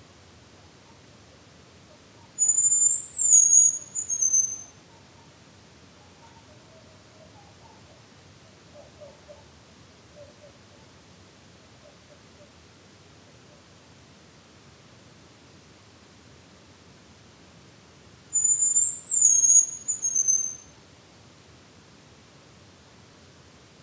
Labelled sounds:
Hazel Grouse (Tetrastes bonasia)
- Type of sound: song